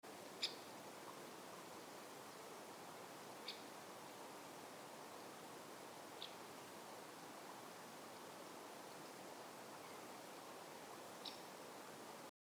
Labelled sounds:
Great Spotted Woodpecker (Dendrocopos major)
- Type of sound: alarm call
- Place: Bobingen / Schwettinger -in Bayern, Germany
- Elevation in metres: 516
- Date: 2018-11-10